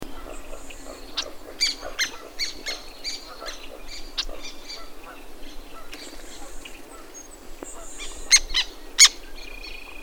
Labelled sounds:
Black Tern (Chlidonias niger)
- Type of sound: call
- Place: 3 km south of Fishing Lake, SK, Canada
- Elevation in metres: 550
- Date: 2013-05-21 07:42